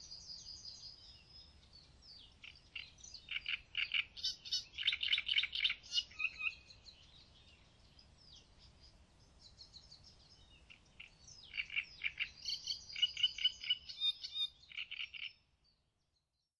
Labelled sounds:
Great Reed Warbler (Acrocephalus arundinaceus)
- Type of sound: song